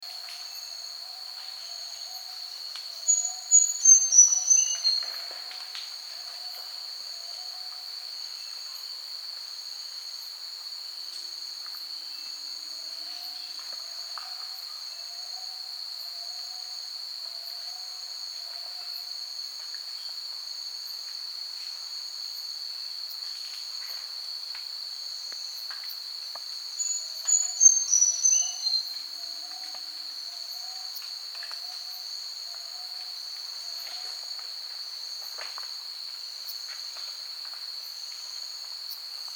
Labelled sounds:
Rufous Fantail (Rhipidura rufifrons)
- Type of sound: song
- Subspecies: torrida
- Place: Nickel Mine Road, Mt Limber, Weda Tengah, Kabupaten Halmahera Tengah, Maluku Utara, Indonesia
- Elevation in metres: 1000
- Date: 2017-08-17 09:10